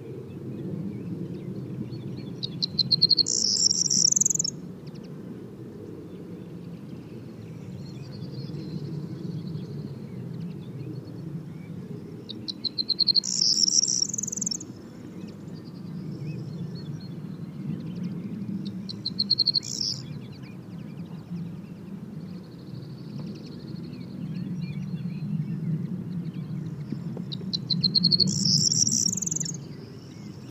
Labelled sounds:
Corn Bunting (Emberiza calandra)
- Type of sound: song